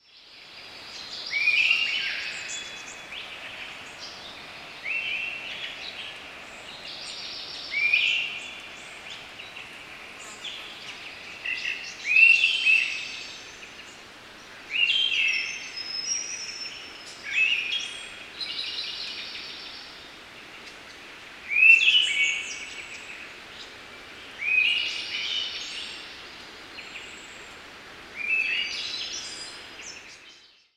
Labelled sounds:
Bassian Thrush (Zoothera lunulata)
- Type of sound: song
- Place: South Bruny, Tasmania, Australia
- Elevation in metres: 0
- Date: 2014-11-19 07:00